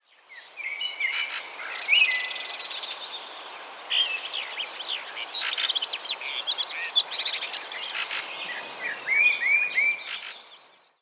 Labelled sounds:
Barred Warbler (Curruca nisoria)
- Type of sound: call, song
- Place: Porvarinlahti, Helsinki, Uusimaa, Finland
- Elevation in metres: 0
- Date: 2021-05-24 08:55